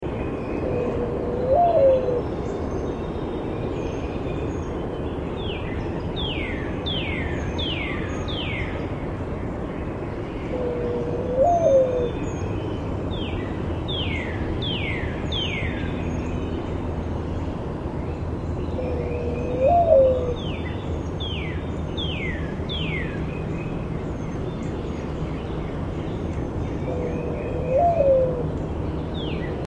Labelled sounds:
Mourning Dove (Zenaida macroura)
- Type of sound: nest-coo
- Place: Elkins Park, PA, United States
- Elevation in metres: 50
- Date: 2009-03-17